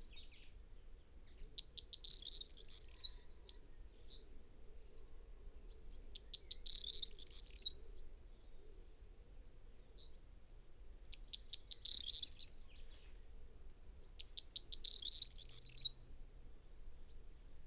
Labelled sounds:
Corn Bunting (Emberiza calandra)
- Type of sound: song